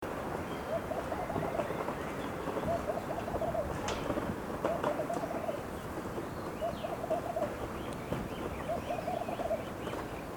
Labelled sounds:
Laughing Dove (Spilopelia senegalensis)
- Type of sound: song
- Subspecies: ermanni
- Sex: male
- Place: Tashkent, Tashkent Province, Uzbekistan
- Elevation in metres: 440
- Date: 2014-05-06 06:00